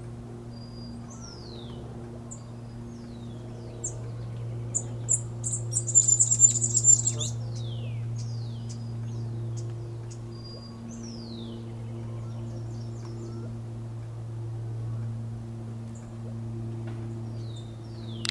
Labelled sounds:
Masked Flowerpiercer (Diglossa cyanea)
- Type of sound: song